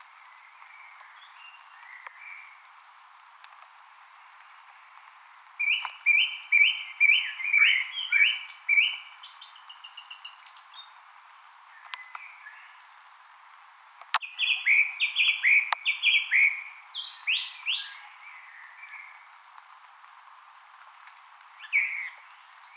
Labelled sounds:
Song Thrush (Turdus philomelos)
- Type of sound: song